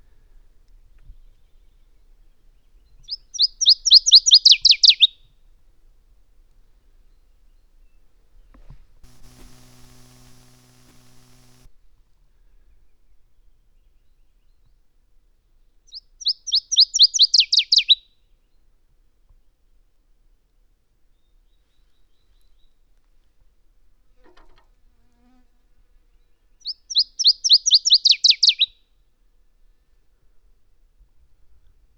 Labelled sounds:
Northern Waterthrush (Parkesia noveboracensis)
- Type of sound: song